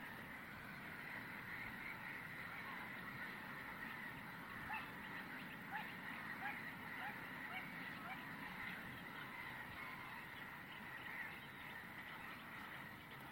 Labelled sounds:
Little Crake (Zapornia parva)
- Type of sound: song
- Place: Wetering, Steenwijkerland, Overijssel, Netherlands
- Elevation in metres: 0
- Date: 2016-06-23 21:00